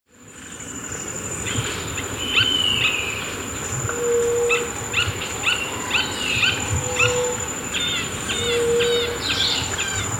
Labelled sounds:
Ochre-bellied Flycatcher (Mionectes oleagineus)
- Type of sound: call, calls
- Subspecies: pacificus
- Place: Los Ríos: 'Río Palenque Science Center', Ecuador
- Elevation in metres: 200
- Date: 1996-12-21 08:30